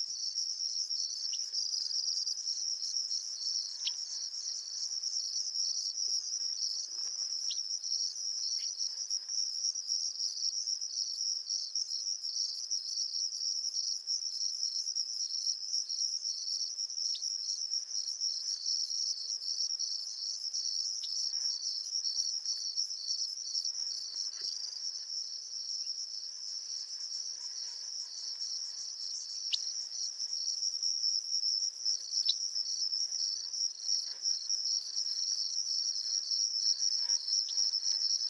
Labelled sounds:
Dickcissel (Spiza americana)
- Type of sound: call